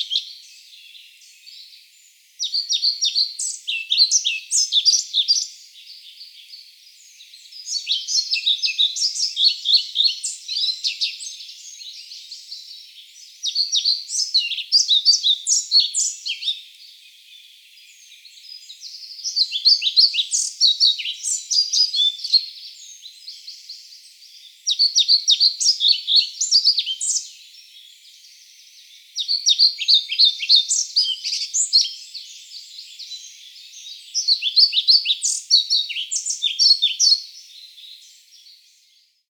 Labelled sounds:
European Pied Flycatcher (Ficedula hypoleuca)
- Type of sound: song